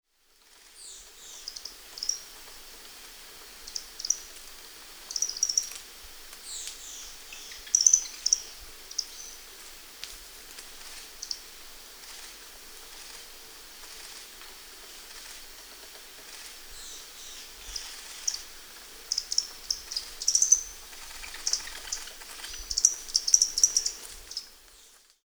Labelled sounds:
Sharp-billed Treehunter (Heliobletus contaminatus)
- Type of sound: canto
- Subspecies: contaminatus
- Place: Trilha dos 3 Picos - Início, Brazil
- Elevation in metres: 1080
- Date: 2019-06-16 11:55